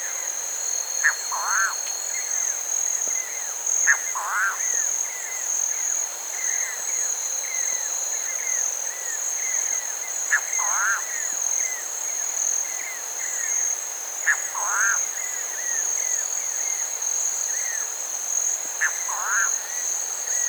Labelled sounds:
Anthony's Nightjar (Nyctidromus anthonyi)
- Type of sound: call
- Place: Gotas De Agua - Bosque Seco, Peru
- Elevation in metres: 700
- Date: 2023-12-14 18:30